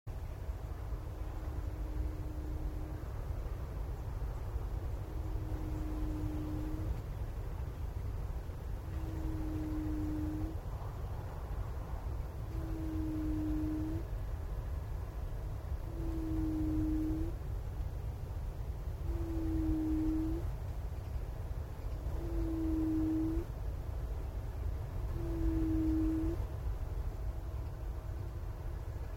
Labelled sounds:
Common Buttonquail (Turnix sylvaticus)
- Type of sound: song
- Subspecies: sylvaticus
- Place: sidi moussa-oualidia, el jadida, marruecos, Morocco
- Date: 2017-06-23